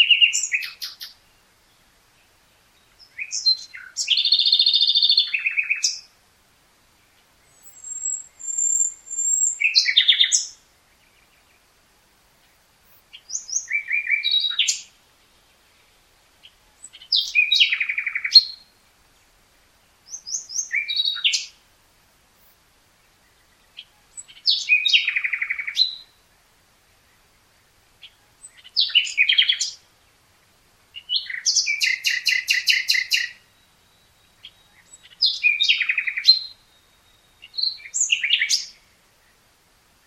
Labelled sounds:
Common Nightingale (Luscinia megarhynchos)
- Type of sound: song